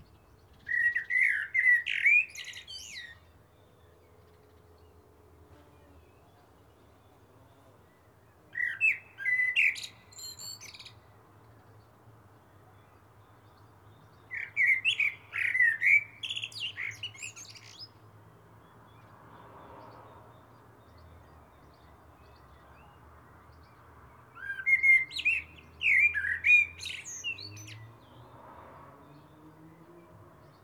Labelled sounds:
Common Blackbird (Turdus merula)
- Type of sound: song